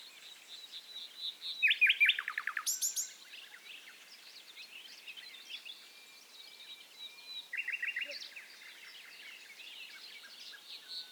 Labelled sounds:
Common Nightingale (Luscinia megarhynchos)
- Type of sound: song